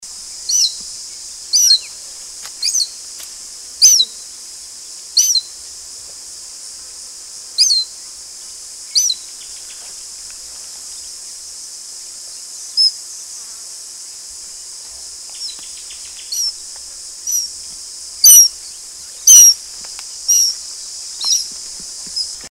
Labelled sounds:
Madagascar Sparrowhawk (Accipiter madagascariensis)
- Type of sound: call
- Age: juvenile
- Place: Parc Mosa, Ifaty, Toliara, Madagascar
- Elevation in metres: 20
- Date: 2013-12-27 18:30
- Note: Calls from a juvenile bird